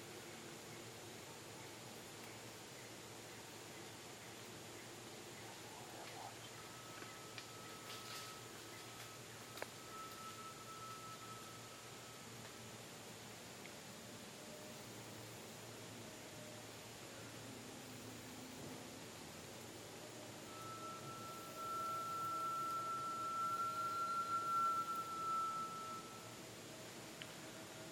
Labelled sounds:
Brazilian Tinamou (Crypturellus strigulosus)
- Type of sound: song